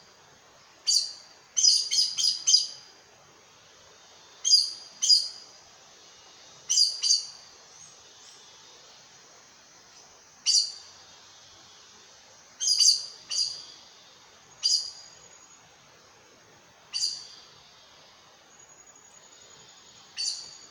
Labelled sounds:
Collared Aracari (Pteroglossus torquatus)
- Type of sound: song